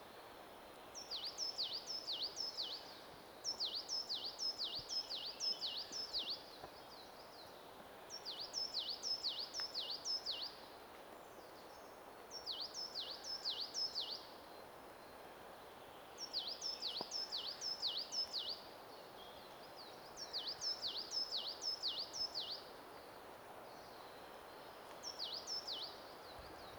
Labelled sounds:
Coal Tit (Periparus ater)
- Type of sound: song
- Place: Gmina Bliżyn (near Bliżyn), Skarżysko County, Świętokrzyskie Voivodeship, Poland
- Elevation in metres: 260
- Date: 2022-04-22 09:00